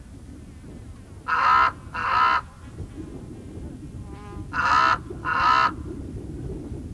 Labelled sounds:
Brown-necked Raven (Corvus ruficollis)
- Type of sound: flight call
- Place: Wadi El-Rayan, Egypt
- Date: 2012-05-04
- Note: mixed flock